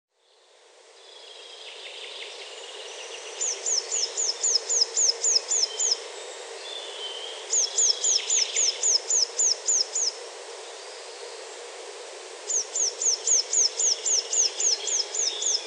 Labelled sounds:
Eurasian Blue Tit (Cyanistes caeruleus)
- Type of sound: song
- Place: Leenderbos, Netherlands
- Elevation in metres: 0